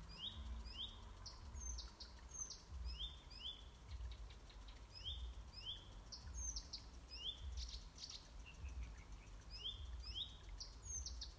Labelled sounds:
Blyth's Reed Warbler (Acrocephalus dumetorum)
- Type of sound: song